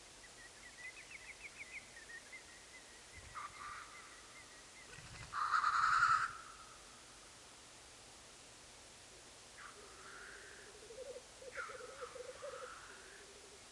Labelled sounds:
Black Grouse (Lyrurus tetrix)
- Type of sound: song